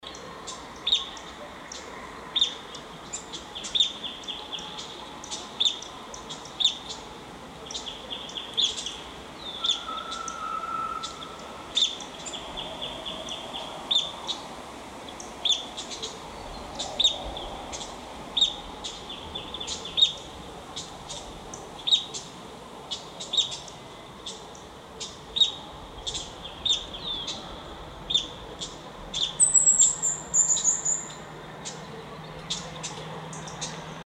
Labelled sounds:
Many-colored Rush Tyrant (Tachuris rubrigastra)
- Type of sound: call
- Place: Bioacoustic monitoring station. Urban Wetland: Miraflores. Valdivia, Los Rios., Chile
- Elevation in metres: 0
- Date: 2020-04-13 09:00